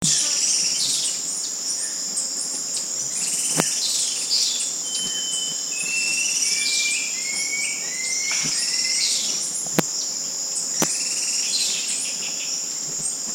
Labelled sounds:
Rufous-tailed Xenops (Microxenops milleri)
- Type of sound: song
- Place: Cujubim, Rondônia, Brazil
- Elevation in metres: 110
- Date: 2014-11-13 06:30